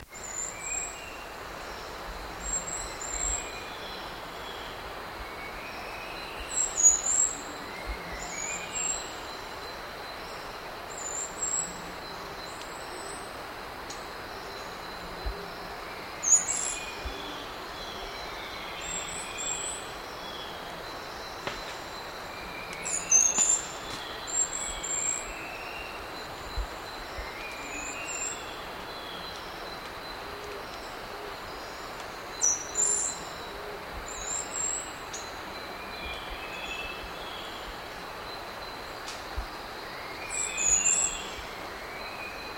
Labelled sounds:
Rufous-throated Flycatcher (Ficedula rufigula)
- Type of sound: song
- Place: Sulawesi; Lore Lindu NP, Kamarora, Indonesia
- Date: 2000-04-07
- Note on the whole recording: Previously published on AVoCet as AV5121. Certainty: 100%. ID determined by: not specifically indicated; recordist normally sees birds recorded and indicates if any question; no reference material. GPS: Xeno-canto. high-pitched calls